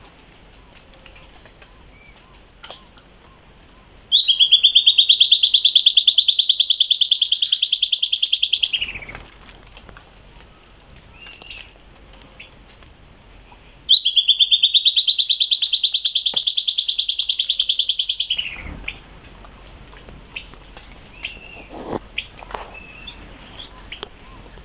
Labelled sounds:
Silvered Antbird (Sclateria naevia)
- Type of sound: song